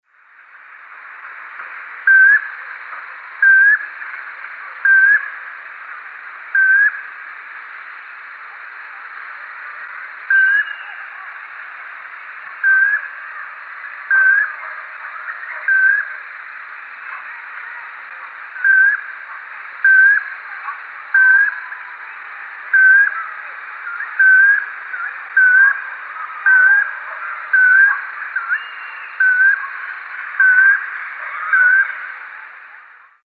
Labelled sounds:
Short-tailed Nighthawk (Lurocalis semitorquatus)
- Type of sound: song
- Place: RP La Araucaria, Misiones, Argentina
- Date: 2001-11-01